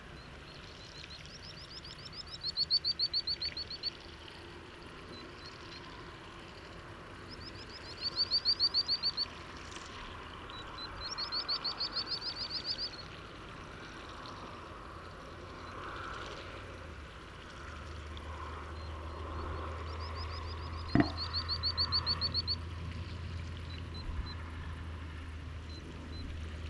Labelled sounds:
Common Sandpiper (Actitis hypoleucos)
- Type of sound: call